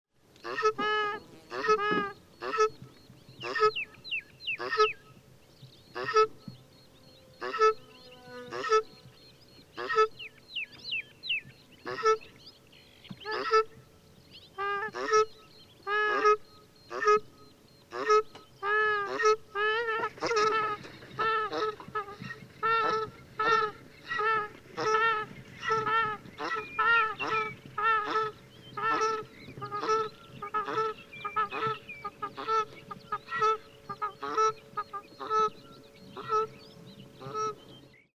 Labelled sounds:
South African Shelduck (Tadorna cana)
- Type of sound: call
- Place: Karoopoort, R355, Western Cape, South Africa
- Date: 2017-09-18 08:00
- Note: Call and call in flight